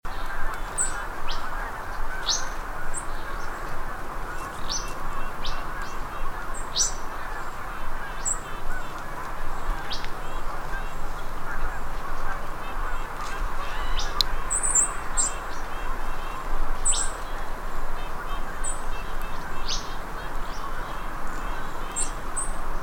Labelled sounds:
White-crowned Sparrow (Zonotrichia leucophrys)
- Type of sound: flight call
- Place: Swan Lake, Victoria, Vancouver Island, BC, Canada
- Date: 2012-08-26 06:38